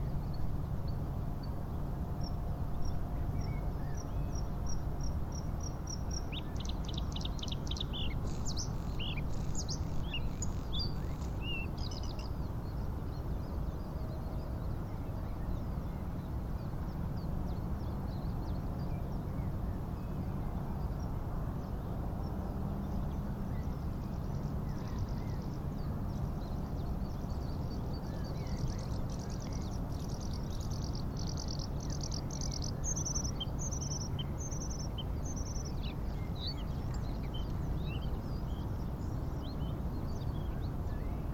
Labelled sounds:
Bluethroat (Luscinia svecica)
- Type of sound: song
- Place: Peine (near Ilsede), Niedersachsen, Germany
- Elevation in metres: 60
- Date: 2021-04-14 07:28
- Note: Variation of song. Audio not modified